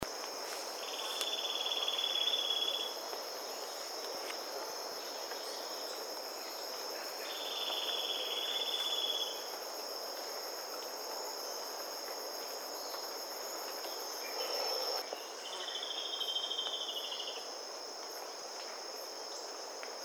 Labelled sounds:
Trilling Gnatwren (Ramphocaenus melanurus)
- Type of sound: song
- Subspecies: albiventris
- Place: Foengoe Island, Coppename River, Suriname
- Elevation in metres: 60
- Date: 2011-03-07 07:30
- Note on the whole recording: Response to playback from same individual as XC74905